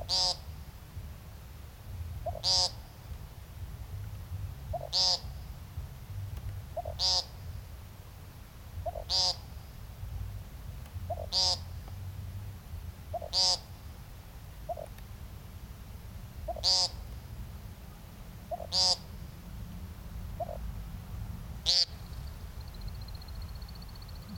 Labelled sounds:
American Woodcock (Scolopax minor)
- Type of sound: song